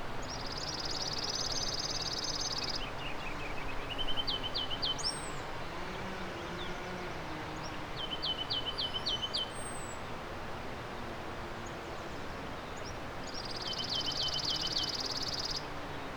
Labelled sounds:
Chipping Sparrow (Spizella passerina)
- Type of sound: song